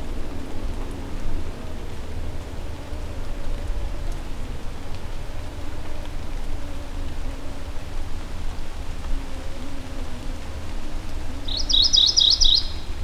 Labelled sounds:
Mourning Warbler (Geothlypis philadelphia)
- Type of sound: song